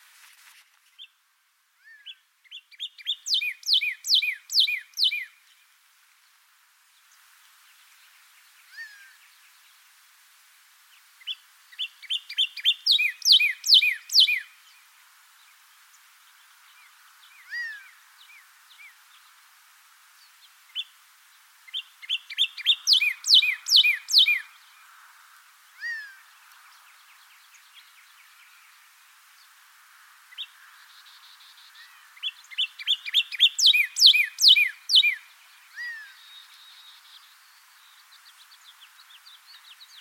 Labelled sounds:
Northern Cardinal (Cardinalis cardinalis)
- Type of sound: song